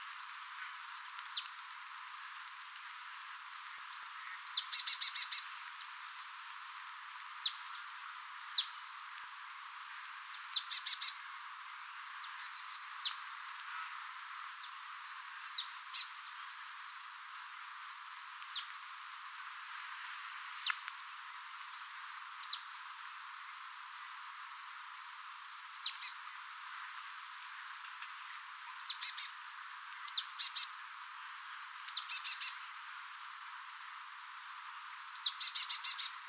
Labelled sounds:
Marsh Tit (Poecile palustris)
- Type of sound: call
- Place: Leersum, Utrechtse Heuvelrug, Utrecht, Netherlands
- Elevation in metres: 10
- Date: 2019-08-04 13:01